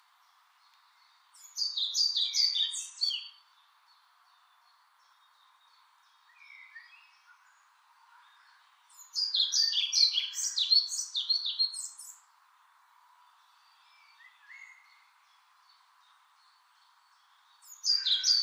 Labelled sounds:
European Pied Flycatcher (Ficedula hypoleuca)
- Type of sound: song
- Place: Landkreis Dahme-Spreewald (near Königs Wusterhausen), Brandenburg, Germany
- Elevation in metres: 40
- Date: 2022-05-14 05:22